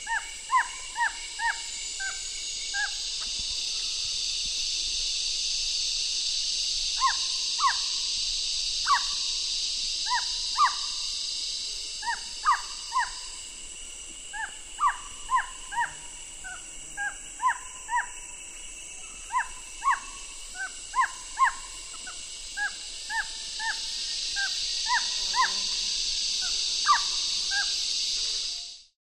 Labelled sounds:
Red-billed Dwarf Hornbill (Lophoceros camurus)
- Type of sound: call